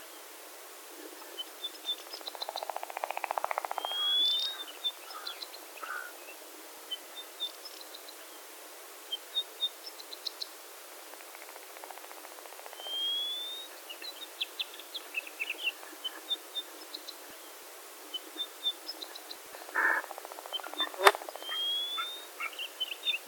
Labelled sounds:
Eastern Clapper Lark (Mirafra fasciolata)
- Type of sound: song
- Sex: male
- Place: City of Matlosana, Southern DC, North West, South Africa
- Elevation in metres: 1500
- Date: 2020-10-03 08:30
- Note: Calling in extensive grassland